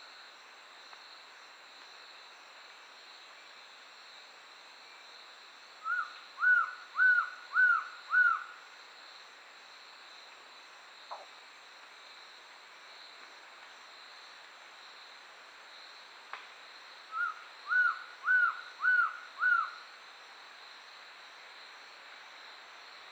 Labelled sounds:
Black-throated Trogon (Trogon rufus)